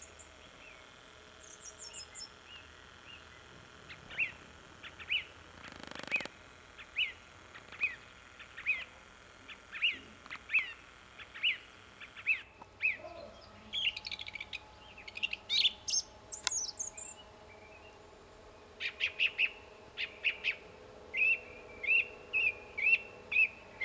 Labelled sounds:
Song Thrush (Turdus philomelos)
- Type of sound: song